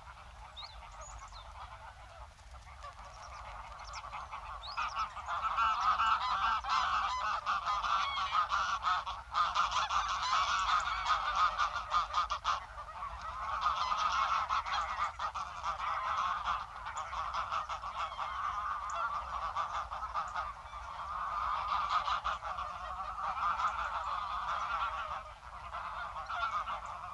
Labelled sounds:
Greylag Goose (Anser anser)